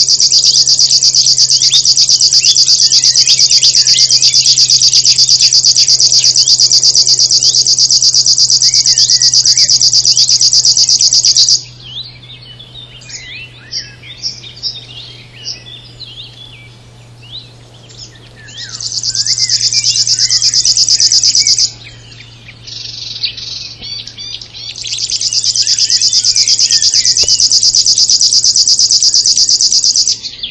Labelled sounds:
River Warbler (Locustella fluviatilis)
- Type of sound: Song